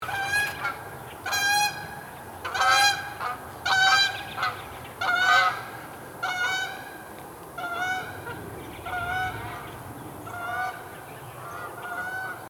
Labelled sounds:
Canada Goose (Branta canadensis)
- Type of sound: call, flight call
- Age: adult
- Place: DeWitt (near East Syracuse), Onondaga County, New York, United States
- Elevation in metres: 130
- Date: 2023-03-18 10:00
- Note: About 40m away flying over suburban neighborhood